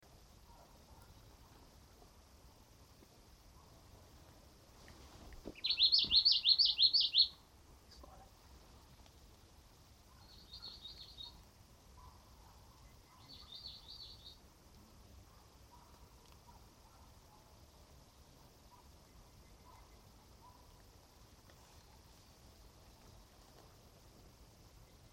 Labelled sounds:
Rufous-throated Wren-Babbler (Spelaeornis caudatus)
- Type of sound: call
- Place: Lava, Darjeeling, West Bengal, India
- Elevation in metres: 2000
- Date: 2016-03-07 09:00